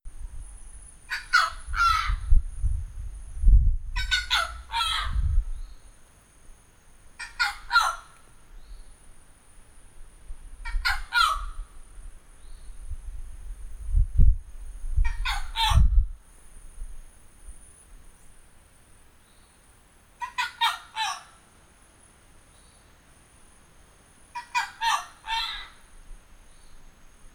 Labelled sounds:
Red-throated Caracara (Ibycter americanus)
- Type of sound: song
- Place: Camino de Peñas Blancas, Torti, Panama
- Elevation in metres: 200
- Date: 2017-12-20 13:40